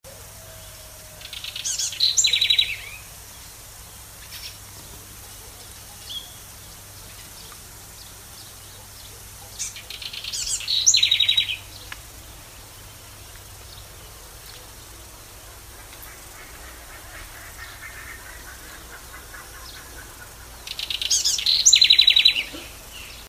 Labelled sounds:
House Wren (Troglodytes aedon)
- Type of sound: song
- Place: San Carlos de Bariloche, Bariloche, Río Negro, Argentina
- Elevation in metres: 800
- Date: 2016-12-26 13:00
- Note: From about 20ft away in a yard. Amplified and 96hz high pass filter with Audacity